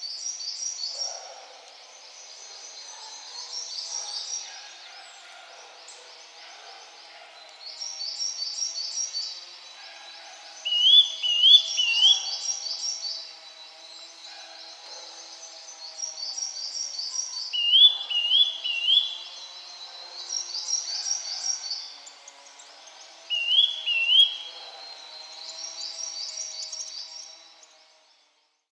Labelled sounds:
Eurasian Nuthatch (Sitta europaea)
- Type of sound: call